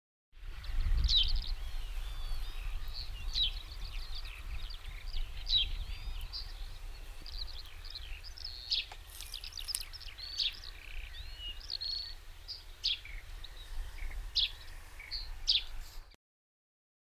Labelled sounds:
Eurasian Tree Sparrow (Passer montanus)
- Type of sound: call
- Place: Gmina Szreńsk, mławski, mazowieckie, Poland
- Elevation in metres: 110
- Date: 2019-04-17 11:30